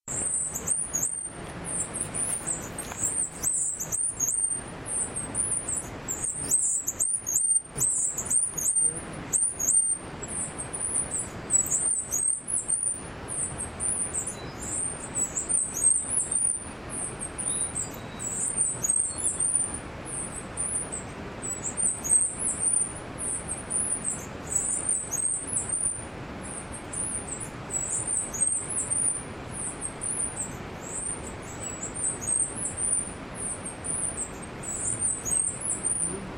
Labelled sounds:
Chestnut-capped Brushfinch (Arremon brunneinucha)
- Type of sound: song
- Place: La Mucuy, Sierra Nevada NP, Merida, Venezuela
- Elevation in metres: 1700
- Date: 2008-05-25 00:00